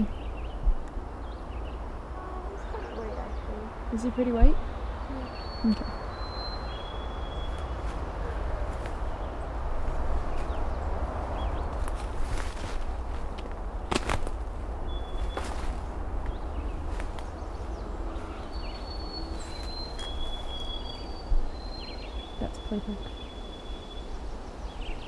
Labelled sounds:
White-throated Sparrow (Zonotrichia albicollis)
- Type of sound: song